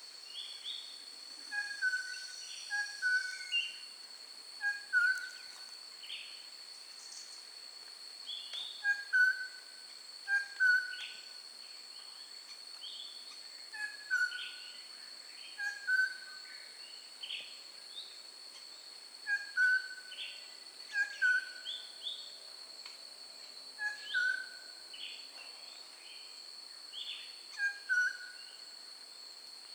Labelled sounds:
Greater Racket-tailed Drongo (Dicrurus paradiseus)
- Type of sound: call
- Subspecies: rangoonensis
- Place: Chiang Dao, Chiang Dao District, Chiang Mai, Thailand
- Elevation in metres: 750
- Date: 2019-05-07 13:12
- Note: Seen as drongo